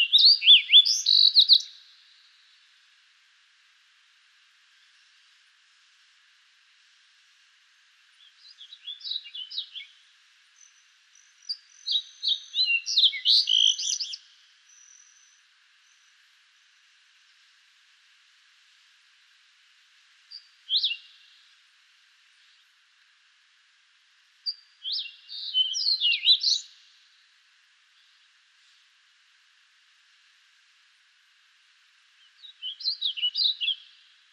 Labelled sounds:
Slate-colored Fox Sparrow (Passerella schistacea)